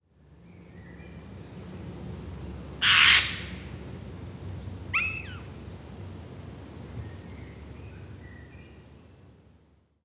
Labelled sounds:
Eurasian Jay (Garrulus glandarius)
- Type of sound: call, imitation, mimicry/imitation
- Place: Naturpark Stromberg-Heuchelberg, Baden-Württemberg, Germany
- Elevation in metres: 400
- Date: 2020-03-31 18:37